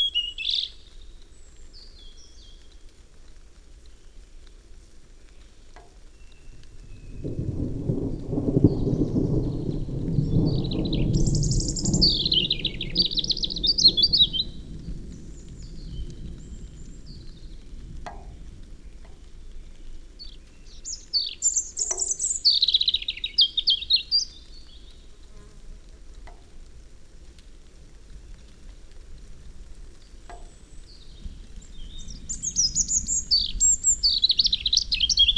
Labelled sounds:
European Robin (Erithacus rubecula)
- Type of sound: song